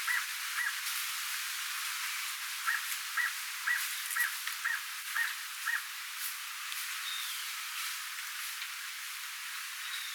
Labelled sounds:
Rio Branco Antbird (Cercomacra carbonaria)
- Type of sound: song